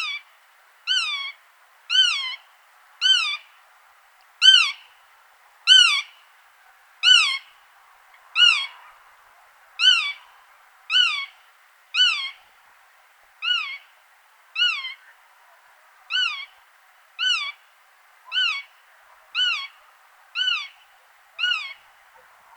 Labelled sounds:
Black-tailed Godwit (Limosa limosa)